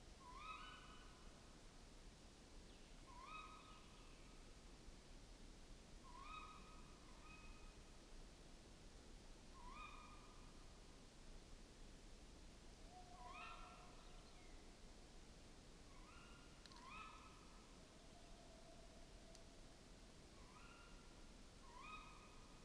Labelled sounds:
Tawny Owl (Strix aluco)
- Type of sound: song